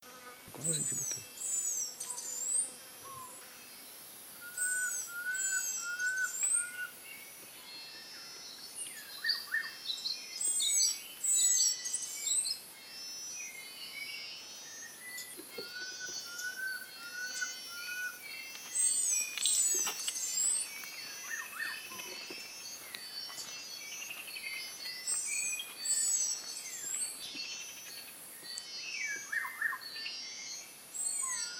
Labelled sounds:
Masked Tanager (Stilpnia nigrocincta)
- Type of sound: song
- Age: adult
- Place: Santa Carmem, Mato Grosso, Rio Azul, Brazil
- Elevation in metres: 320
- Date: 2022-09-23 16:31
- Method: in the hand